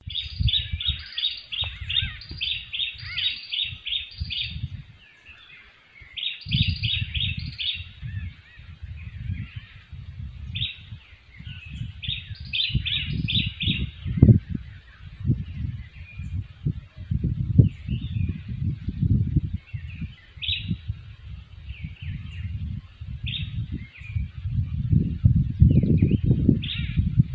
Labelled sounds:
Bar-throated Apalis (Apalis thoracica)
- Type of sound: song
- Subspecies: griseiceps
- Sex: female, male
- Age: adult
- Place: Loitokitok forest near the outward bound school, Kenya
- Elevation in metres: 1800
- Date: 2021-10-04 10:23
- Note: responding to playback